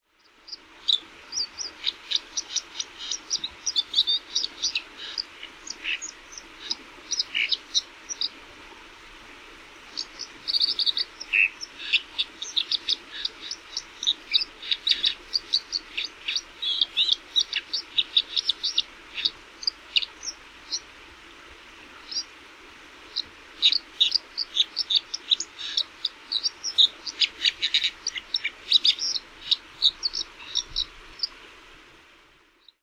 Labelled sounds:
White-throated Dipper (Cinclus cinclus)
- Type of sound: song
- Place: Myllykoski, Joutsa, Central Finland, Finland
- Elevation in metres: 90
- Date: 2007-03-31 07:30